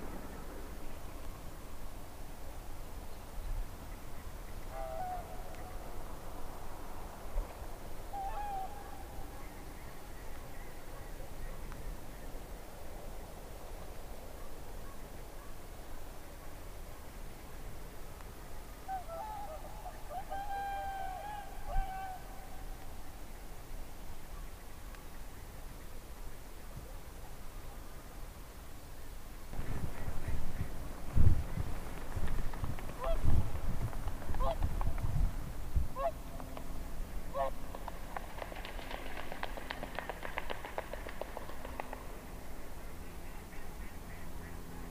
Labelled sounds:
Whooper Swan (Cygnus cygnus)
- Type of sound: call
- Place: Gmina Żytno (near Pukarzów), Powiat radomszczański, województwo łódzkie, Poland
- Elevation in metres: 220
- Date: 2019-11-18 17:00